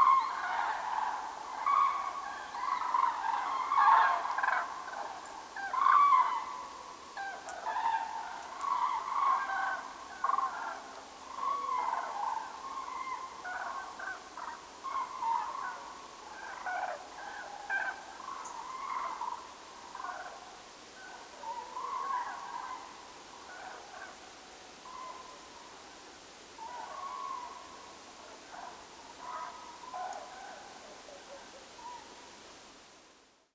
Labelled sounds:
Common Crane (Grus grus)